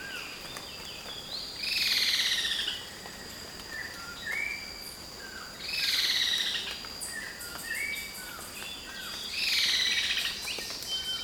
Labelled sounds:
Buff-throated Foliage-gleaner (Automolus ochrolaemus)
- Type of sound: call, song
- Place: Finca Las Nubes, Alta Verapaz, Guatemala
- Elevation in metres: 900
- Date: 2017-05-13 07:00